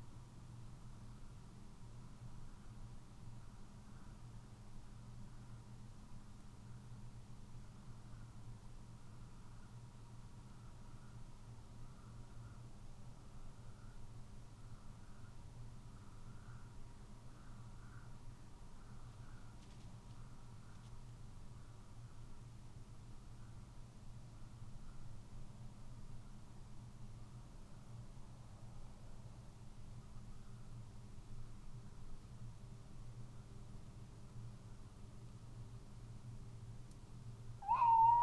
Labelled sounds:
Tawny Owl (Strix aluco)
- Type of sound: call